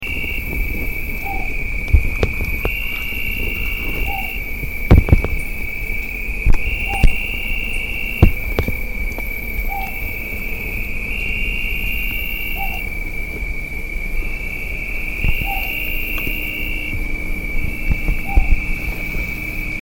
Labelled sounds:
Long-whiskered Owlet (Xenoglaux loweryi)
- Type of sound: song
- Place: ACP Abra Patricia-Alto Nieva, San Martín, Peru
- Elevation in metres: 2300
- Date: 2008-10-31 21:20